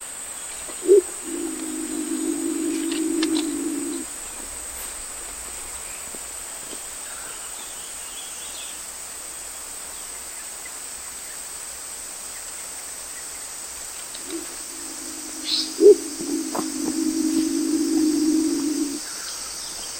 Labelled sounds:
Cinnamon-bellied Imperial Pigeon (Ducula basilica)
- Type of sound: song
- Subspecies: basilica
- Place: Weda, Central Halmahera, North Maluku, Indonesia
- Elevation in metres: 200
- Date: 2013-09-16 08:30